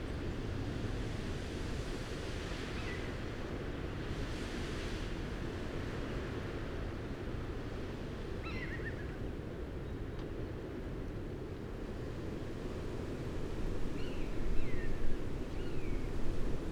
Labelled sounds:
Common Buzzard (Buteo buteo)
- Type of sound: call, flight call
- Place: Ryedale District, (near West Lutton), North Yorkshire, England, United Kingdom
- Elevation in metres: 100
- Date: 2020-02-25 08:27